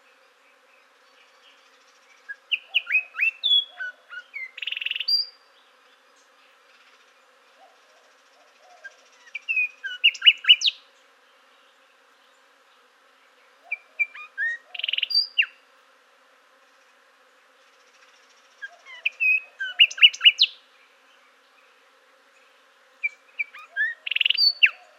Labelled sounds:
Sinaloa Wren (Thryophilus sinaloa)
- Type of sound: song